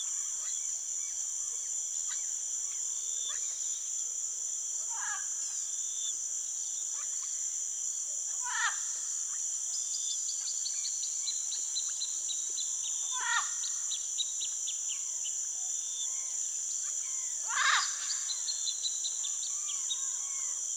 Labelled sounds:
Yellow-headed Amazon (Amazona oratrix)